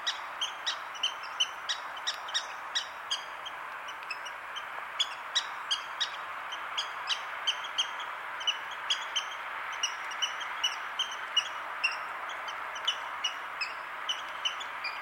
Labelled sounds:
Water Rail (Rallus aquaticus)
- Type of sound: call